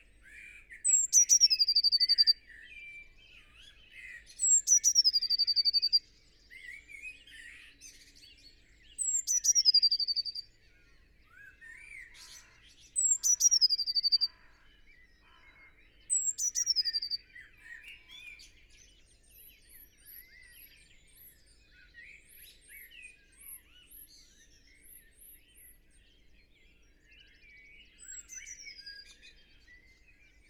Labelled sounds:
Eurasian Blue Tit (Cyanistes caeruleus)